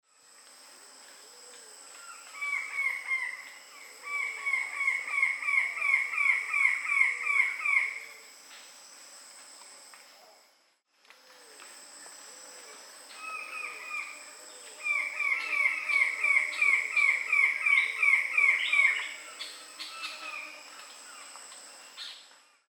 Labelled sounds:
King Bird-of-paradise (Cicinnurus regius)
- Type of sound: call
- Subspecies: coccineifrons
- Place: Frieda River Plains, East Sepik Province, Papua New Guinea
- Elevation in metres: 50
- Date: 2009-10-18 09:40
- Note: Sago swamp forest